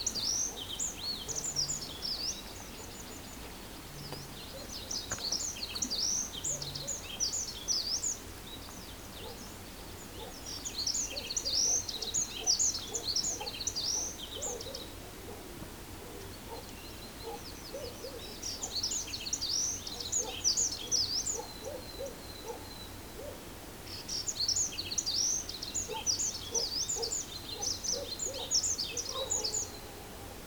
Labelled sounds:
Olive-backed Pipit (Anthus hodgsoni)
- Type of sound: song